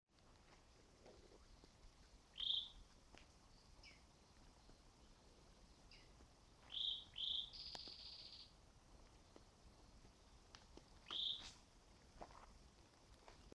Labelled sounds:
Dark-necked Tailorbird (Orthotomus atrogularis)
- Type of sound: call, song
- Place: Tambon Hua Hin, Amphoe Hua Hin, Chang Wat Prachuap Khiri Khan, Thailand
- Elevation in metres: 10
- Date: 2017-07-12 12:08